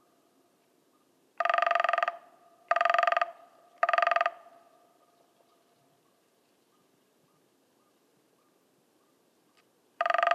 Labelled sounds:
Arizona Woodpecker (Leuconotopicus arizonae)
- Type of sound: drumming